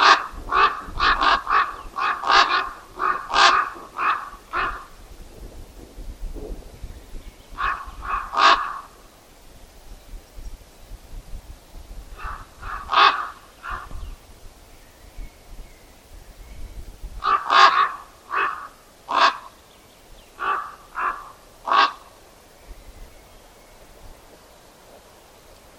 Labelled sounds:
Northern Raven (Corvus corax)
- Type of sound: call